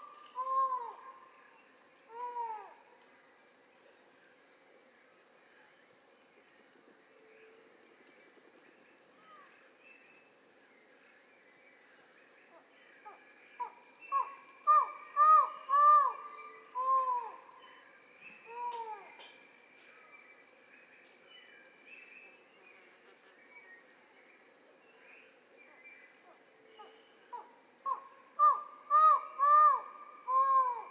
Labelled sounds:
Collared Forest Falcon (Micrastur semitorquatus)
- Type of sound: call